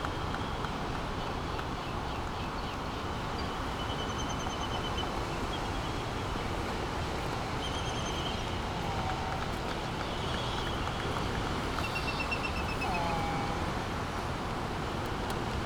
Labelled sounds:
Laysan Albatross (Phoebastria immutabilis)
- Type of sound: display